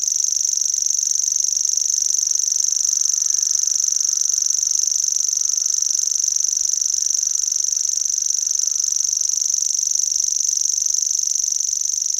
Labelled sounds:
Common Grasshopper Warbler (Locustella naevia)
- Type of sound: song night